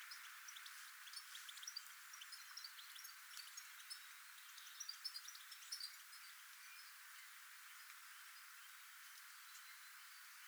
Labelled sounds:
European Goldfinch (Carduelis carduelis)
- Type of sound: flight call
- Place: Guipavas, France
- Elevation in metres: 90
- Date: 2023-04-26 10:00
- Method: in the hand